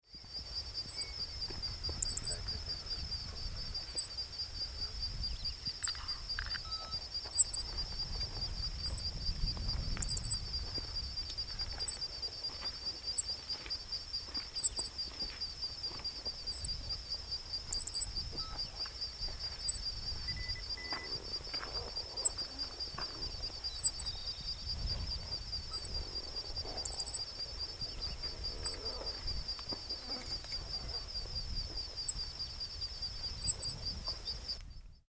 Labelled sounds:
Black-masked Finch (Coryphaspiza melanotis)
- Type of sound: song
- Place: Serra da Canastra, Minas Gerais, Brazil
- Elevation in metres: 1000
- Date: 2011-11-17